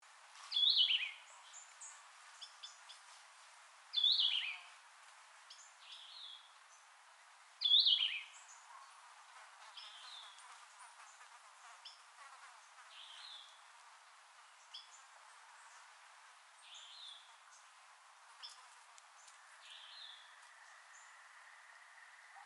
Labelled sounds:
Cuban Vireo (Vireo gundlachii)
- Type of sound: alarm call, song
- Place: Soplillar, Matanzas, Cuba
- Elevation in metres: 10
- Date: 2014-12-29 11:03
- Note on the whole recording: Identification kindly provided by Andy Mitchell (thank you!). Recorded in more open, edge forest, in scrub/low trees on the boundary between farmland and forest. Two birds can be heard, one more distantly than the other